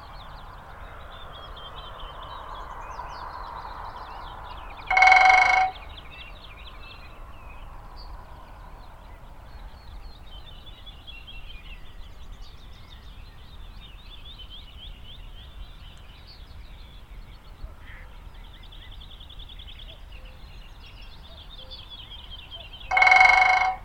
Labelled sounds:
Great Spotted Woodpecker (Dendrocopos major)
- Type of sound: drumming